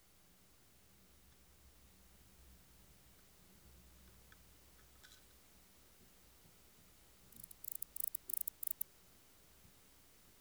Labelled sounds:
Balkan Saw Bush-cricket (Barbitistes yersini)
- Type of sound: calling song